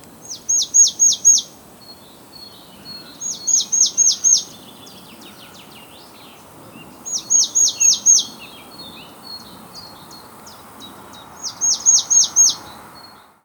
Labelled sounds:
Marsh Tit (Poecile palustris)
- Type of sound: song